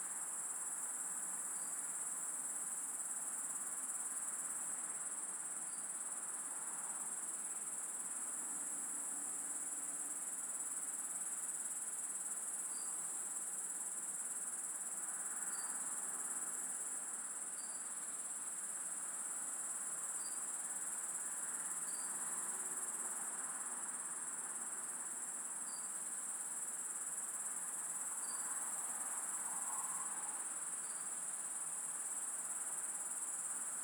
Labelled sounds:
Short-toed Treecreeper (Certhia brachydactyla)
- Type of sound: call